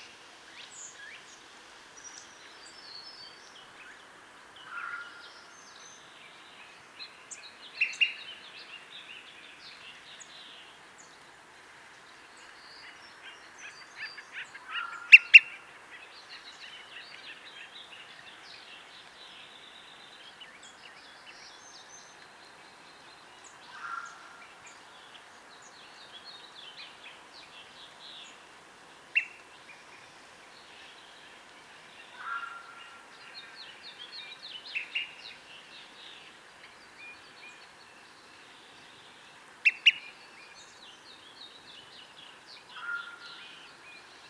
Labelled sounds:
Olive-sided Flycatcher (Contopus cooperi)
- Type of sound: call